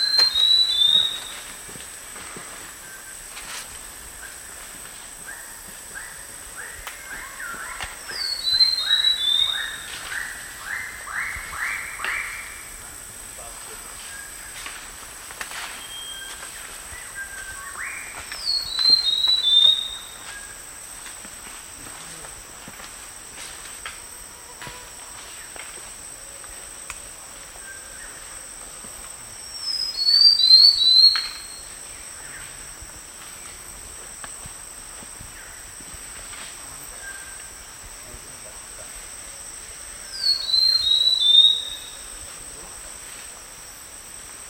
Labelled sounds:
Rufous-backed Fantail (Rhipidura rufidorsa)
- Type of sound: song